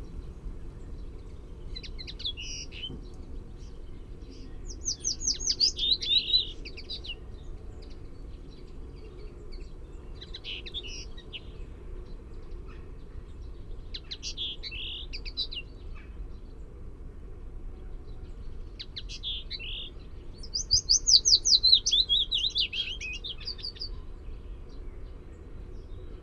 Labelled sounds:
Willow Warbler (Phylloscopus trochilus)
- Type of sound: song